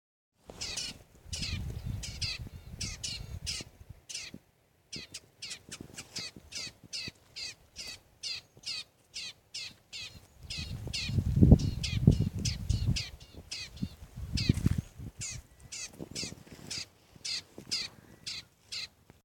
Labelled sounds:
Rufous Wren (Cinnycerthia unirufa)
- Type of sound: alarm call, call, flight call
- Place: PNN Chingaza. Monte Redondo, Colombia
- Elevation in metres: 3100
- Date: 2016-04-20 10:50